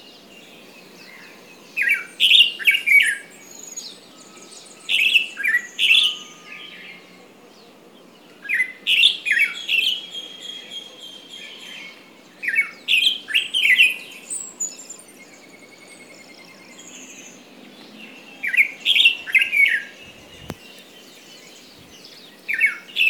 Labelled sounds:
Red-whiskered Bulbul (Pycnonotus jocosus)
- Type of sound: song